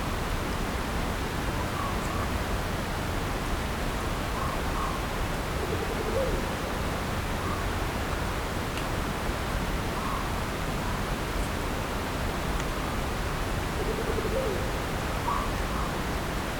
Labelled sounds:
Southern White-faced Owl (Ptilopsis granti)
- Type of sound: song